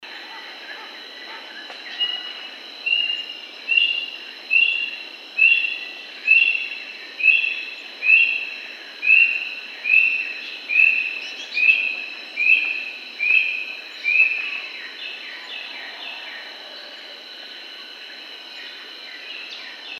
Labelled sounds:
Rusty-breasted Cuckoo (Cacomantis sepulcralis)
- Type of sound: song
- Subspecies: sepulcralis
- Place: Kubah National Park, entrance road, Sarawak, Malaysia
- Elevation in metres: 240
- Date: 2014-02-16 09:20